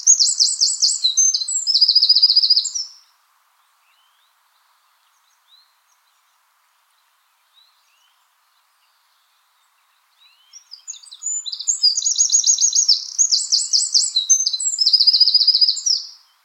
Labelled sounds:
Eurasian Wren (Troglodytes troglodytes)
- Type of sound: song